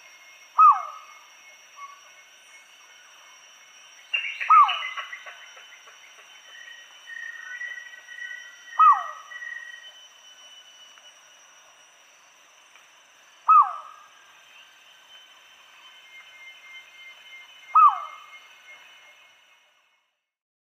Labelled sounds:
Malayan Banded Pitta (Hydrornis irena)
- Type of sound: song